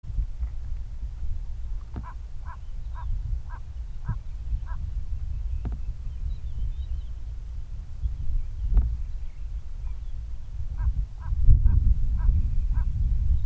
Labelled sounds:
Northern Raven (Corvus corax)
- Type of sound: call
- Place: casa bomba, puebla del río, sevilla, andalucía, Spain
- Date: 2014-06-01